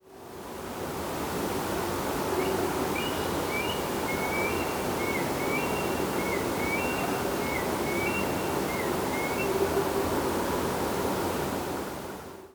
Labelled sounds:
Eurasian Stone-curlew (Burhinus oedicnemus)
- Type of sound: nocturnal flight call
- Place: Santa Maria, Mato Santo Espírito(near Tavira), Tavira, Faro, Portugal
- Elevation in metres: 30
- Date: 2020-04-24 01:16